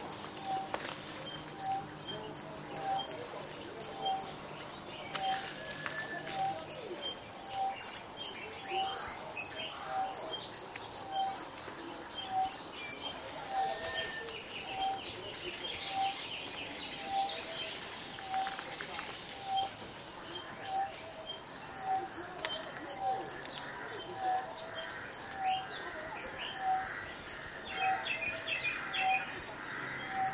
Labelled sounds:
Lowland Sooty Boubou (Laniarius leucorhynchus)
- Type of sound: song